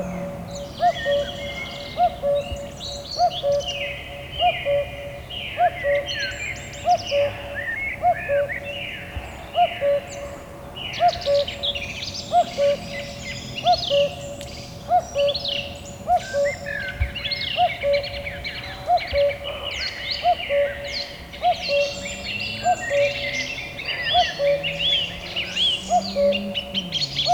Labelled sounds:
Common Cuckoo (Cuculus canorus)